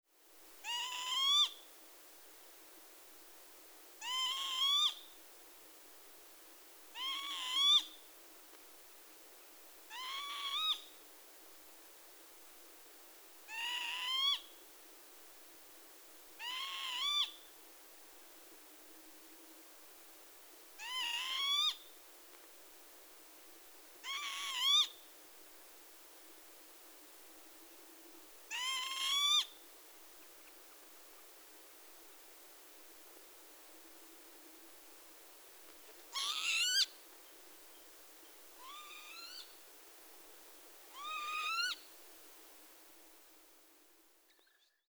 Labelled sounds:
Northern Lapwing (Vanellus vanellus)
- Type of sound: alarm call
- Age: adult
- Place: Hornborgasjön, Västra Götalands län, Sweden
- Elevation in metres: 120
- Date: 1973-05-17 00:00